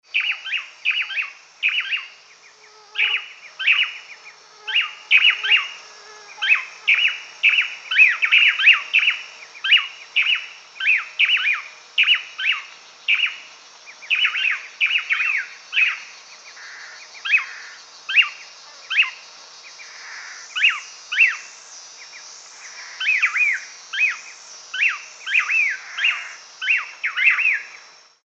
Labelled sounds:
Blue Manakin (Chiroxiphia caudata)
- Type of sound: song
- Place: Santa Ines, San Rafael, Itapua, Paraguay
- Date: 2001-11-25